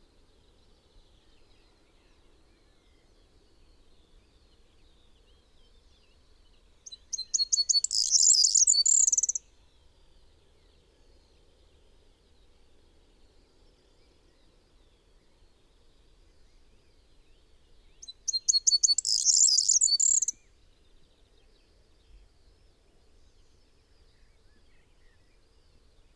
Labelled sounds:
Corn Bunting (Emberiza calandra)
- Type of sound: song